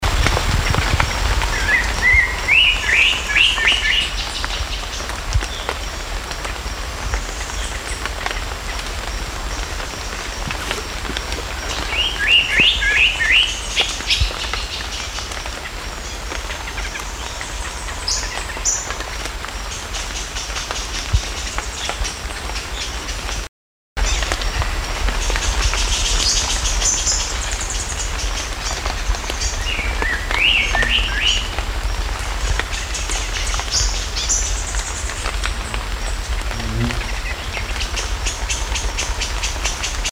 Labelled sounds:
Red-crowned Ant Tanager (Habia rubica)
- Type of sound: call
- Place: Reserva Biológica A. Ruschi, ES, Brazil
- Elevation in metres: 850
- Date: 1997-11-09 08:32